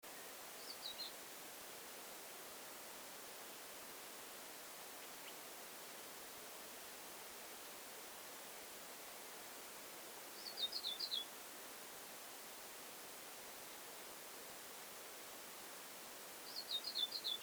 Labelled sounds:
Common Whitethroat (Curruca communis)
- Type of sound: song
- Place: Bobingen / Schwettinger -in Bayern, Germany
- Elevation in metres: 516
- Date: 2018-06-27 12:30